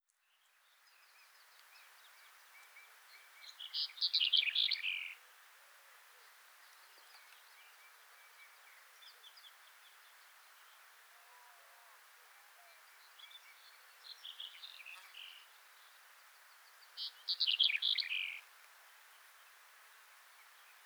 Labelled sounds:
Red-headed Bunting (Emberiza bruniceps)
- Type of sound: song
- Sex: male
- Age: adult
- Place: Dasht-Ijum, Muminobod, Khatlon Province, Tajikistan
- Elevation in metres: 2100
- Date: 2022-06-14 17:00